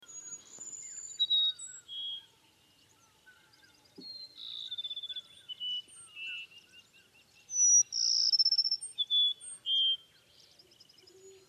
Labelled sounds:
Cassin's Sparrow (Peucaea cassinii)
- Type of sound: song
- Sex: male
- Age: adult
- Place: Las Cienegas National Conservation Area (Empire Gulch), Pima County, Arizona, United States
- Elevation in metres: 1400
- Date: 2019-08-16 05:10
- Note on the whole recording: under large moon; grasslands next to riparian; songs from multiple individuals not seen at dawn; cows less a factor as recording progresses